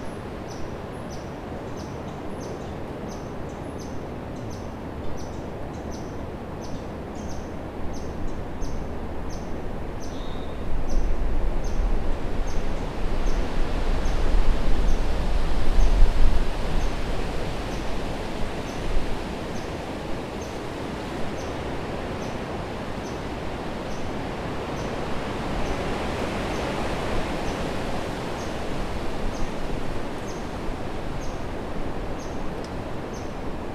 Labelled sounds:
Green-crowned Brilliant (Heliodoxa jacula)
- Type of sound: song